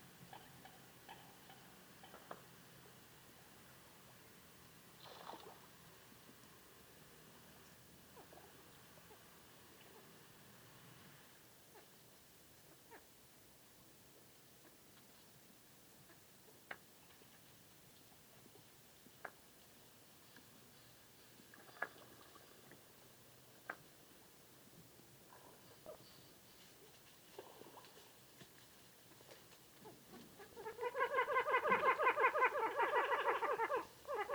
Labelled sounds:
Pied-billed Grebe (Podilymbus podiceps)